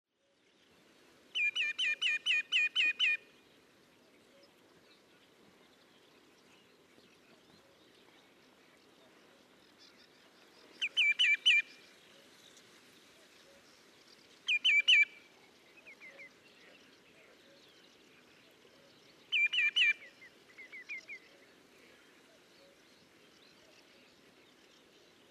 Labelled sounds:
Common Greenshank (Tringa nebularia)
- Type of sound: call
- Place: Pietkowo, Podlaskie Voivodeship, Poland
- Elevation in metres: 130
- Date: 2020-05-29 19:30
- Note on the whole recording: Bird foraging in muddy fish ponds